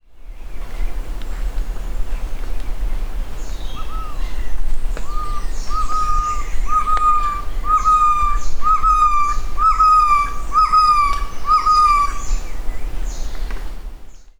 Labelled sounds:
Golden-headed Quetzal (Pharomachrus auriceps)
- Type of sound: song
- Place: Napo: 'Cabañas San Isidro', 1-2 km SW Cosanga, Ecuador
- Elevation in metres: 2100
- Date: 2024-03-09 08:57